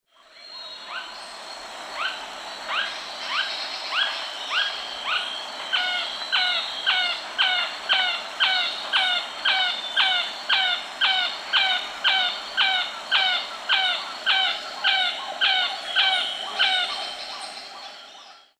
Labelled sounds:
Ochre-bellied Flycatcher (Mionectes oleagineus)
- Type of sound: song
- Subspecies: pacificus
- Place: Esmeraldas: San Miguel, Río Cayapas, Ecuador
- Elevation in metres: 70